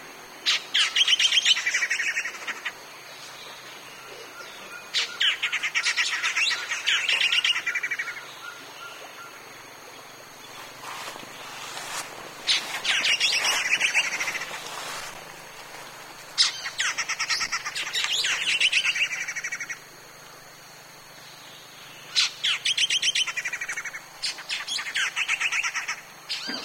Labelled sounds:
Black-headed Saltator (Saltator atriceps)
- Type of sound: song